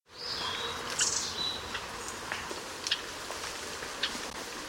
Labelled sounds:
Radde's Warbler (Phylloscopus schwarzi)
- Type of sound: call
- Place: Dorpzicht, De Cocksdorp, Texel, Noord-Holland, Netherlands
- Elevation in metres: 0
- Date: 2016-10-09 12:35